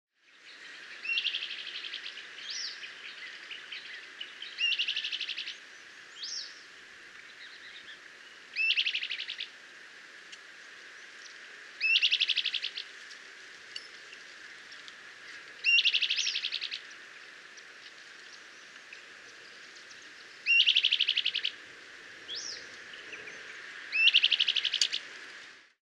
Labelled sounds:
Bran-colored Flycatcher (Myiophobus fasciatus)
- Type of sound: song
- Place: North-east of Taco Pozo, Chaco, Argentina
- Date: 2013-10-22 16:00